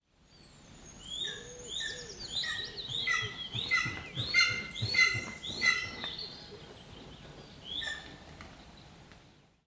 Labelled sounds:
Golden Eagle (Aquila chrysaetos)
- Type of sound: begging call
- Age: adult, juvenile
- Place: Vindeln, Vindeln Municipality, Västerbottens län, Sweden
- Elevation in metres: 170
- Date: 2020-06-30 08:00
- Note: Inflying adult bird. Recorded during passive bioaucustic monitoring of breeding pair